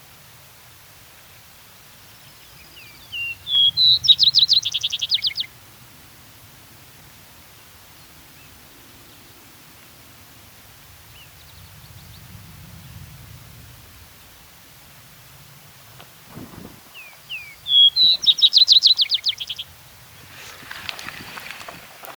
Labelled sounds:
Vesper Sparrow (Pooecetes gramineus)
- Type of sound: song